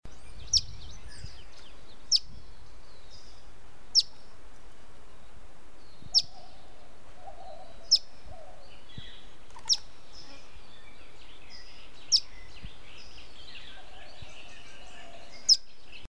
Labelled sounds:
Verdin (Auriparus flaviceps)
- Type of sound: call
- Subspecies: lamprocephalus
- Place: Rio La Purisima above San Isidro, Baja Sur, Mexico
- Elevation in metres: 100
- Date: 2007-03-16 11:30